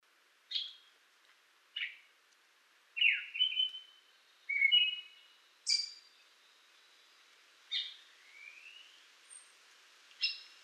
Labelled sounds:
Black Thrush (Turdus infuscatus)
- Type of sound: song
- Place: Campamento El Triunfo, Chiapas, Mexico
- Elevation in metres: 1900
- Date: 2015-03-23 17:18
- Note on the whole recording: may be same individual as XC334986; singing from the windy canopy of a tall, emergent tree in primary forest; different from any recorded before